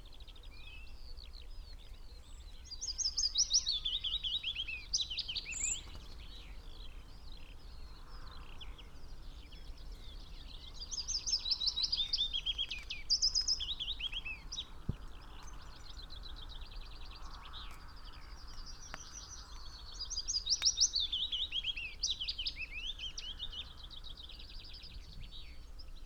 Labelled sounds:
Willow Warbler (Phylloscopus trochilus)
- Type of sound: song